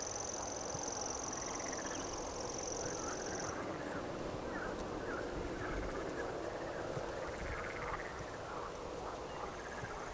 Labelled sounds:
Common Grasshopper Warbler (Locustella naevia)
- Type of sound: song